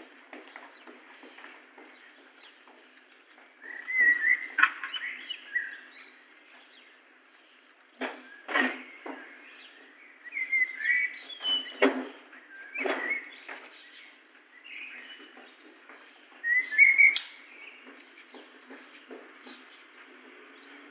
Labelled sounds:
Common Blackbird (Turdus merula)
- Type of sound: song